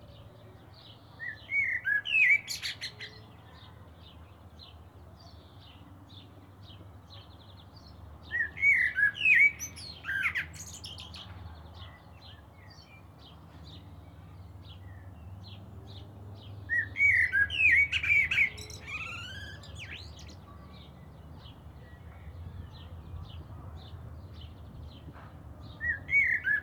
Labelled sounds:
Common Blackbird (Turdus merula)
- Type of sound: song